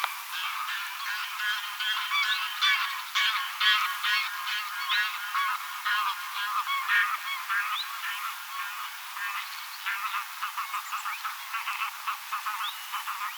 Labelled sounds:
Greylag Goose (Anser anser)
- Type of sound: call
- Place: Brandenburg (near Zehdenick), Brandenburg, Germany
- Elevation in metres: 50
- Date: 2017-03-11 15:30